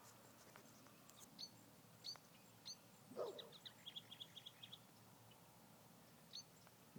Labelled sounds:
Harris's Sparrow (Zonotrichia querula)
- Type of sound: alarm call, call
- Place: 9 Robinson Rd, Caddo Parish, Louisiana, United States
- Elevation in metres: 50
- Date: 2012-12-06 16:30
- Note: Lone adult male perched along weedy fence-row, then small shrubby tree. Wintering. Habitat open agricultural